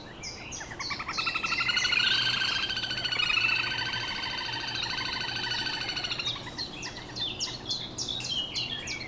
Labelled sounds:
Little Grebe (Tachybaptus ruficollis)
- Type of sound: song
- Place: Dahme-Spreewald (near Königs Wusterhausen), Brandenburg, Germany
- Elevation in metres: 40
- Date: 2018-05-08 09:06